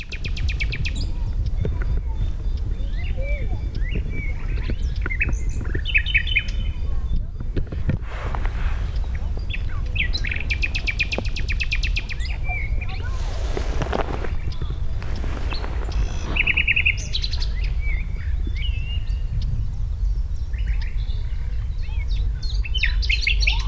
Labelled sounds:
Common Nightingale (Luscinia megarhynchos)
- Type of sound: song
- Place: Breskens, Sluis, Zeeland, Netherlands
- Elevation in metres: 0
- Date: 2023-04-22 14:00